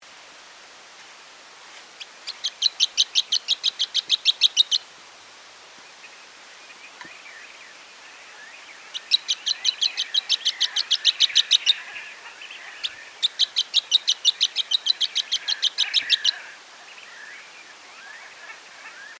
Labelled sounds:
Scale-throated Earthcreeper (Upucerthia dumetaria)
- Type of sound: song
- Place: Laguna La Ascension, Meseta Lago Buenos Aires, Santa Cruz, Argentina
- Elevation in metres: 1400
- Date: 2018-03-02 08:30
- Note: On rocky cliffs surrounding lagoon on Patagonian steppe, about 30ft away